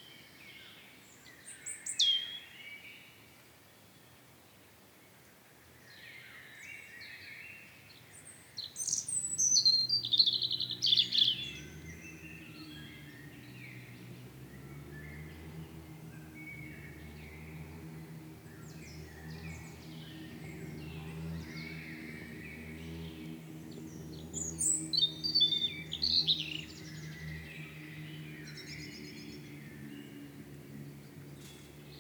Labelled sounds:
European Robin (Erithacus rubecula)
- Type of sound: song